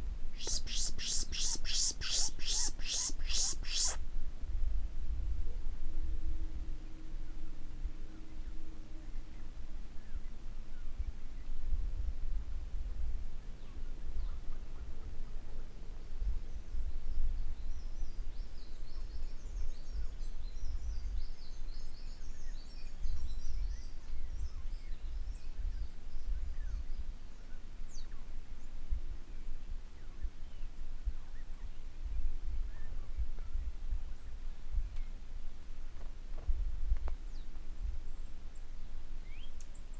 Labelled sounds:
Grey-browed Brushfinch (Arremon assimilis)
- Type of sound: song